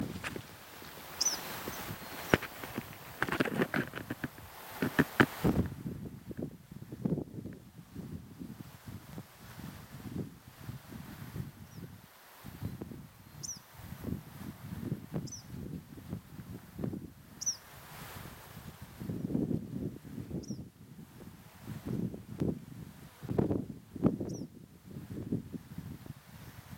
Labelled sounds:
Eastern Kingbird (Tyrannus tyrannus)
- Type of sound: call, song
- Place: Douro-Dummer (near Warsaw), Peterborough County, Ontario, Canada
- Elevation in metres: 220
- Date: 2016-08-05 11:00